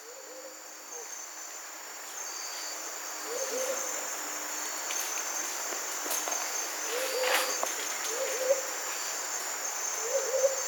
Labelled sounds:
White-faced Cuckoo-Dove (Turacoena manadensis)
- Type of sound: call
- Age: adult
- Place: Dumoga Timur, Bolaang Mongondow Regency, North Sulawesi, Indonesia
- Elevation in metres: 120
- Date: 2022-09-12 16:30
- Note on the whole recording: Natural vocalizations from single individual in forest at Tambun Maleo Sanctuary